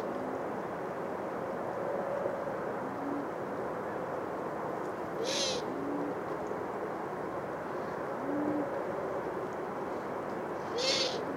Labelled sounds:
Long-eared Owl (Asio otus)